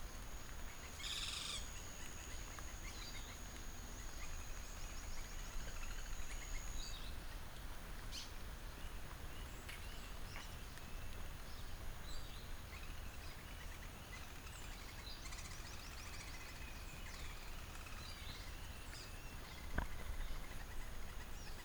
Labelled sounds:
Boat-billed Flycatcher (Megarynchus pitangua)
- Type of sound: call, song, quiet-singing while holding nesting material
- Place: San Francisco Nature Reserve, Torti, Panama
- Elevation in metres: 320
- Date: 2017-05-13 12:35
- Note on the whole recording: Two perched Boat-billed Flycatchers: one sang its regular song (0:00, 0:31, 0:50, 1:03) while the other song a quiet, twittery song (e.g., 0:05, 0:12) while holding nesting material in its bill